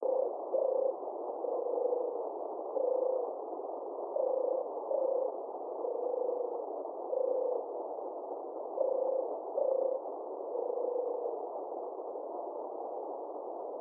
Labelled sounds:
European Turtle Dove (Streptopelia turtur)
- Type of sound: song
- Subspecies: turtur
- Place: Barcena Damp, Congosto, Castilla y Leon, Spain
- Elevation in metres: 627
- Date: 2009-06-09